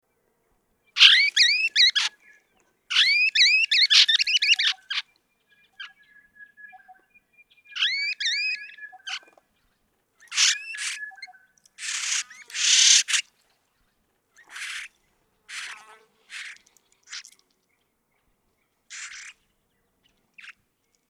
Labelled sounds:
Hooded Robin (Melanodryas cucullata)
- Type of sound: call
- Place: Eulo Bore, Queensland, Australia
- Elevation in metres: 190
- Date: 2016-01-07 07:00
- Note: calls from a pair of birds on top of a snag in open mulga, in response to playback. Most of the calls in this cut are from the female of the pair